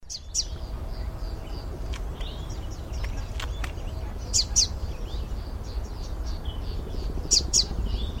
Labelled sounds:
Orange-breasted Sunbird (Anthobaphes violacea)
- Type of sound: song
- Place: Kirstenbosch Botanical Gardens, Cape Town, South Africa
- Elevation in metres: -20
- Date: 2014-04-10 09:00